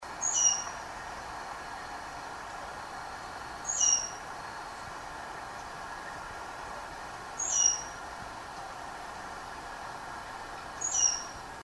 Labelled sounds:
Cundinamarca Antpitta (Grallaria kaestneri)
- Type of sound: song
- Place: Farallones de Medina (Cundinamarca), Colombia
- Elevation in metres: 1900
- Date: 2011-02-06 08:00